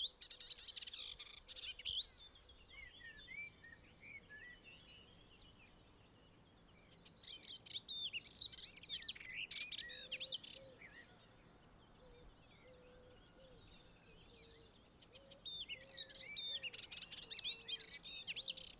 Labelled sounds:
Melodious Warbler (Hippolais polyglotta)
- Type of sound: song